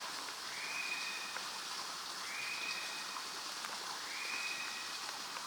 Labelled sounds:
Okarito Kiwi (Apteryx rowi)
- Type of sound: call, song
- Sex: female
- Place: Okarito, Westland District, West Coast, New Zealand
- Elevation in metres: 80
- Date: 2015-04-07 20:00
- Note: Unfortunately only part of the call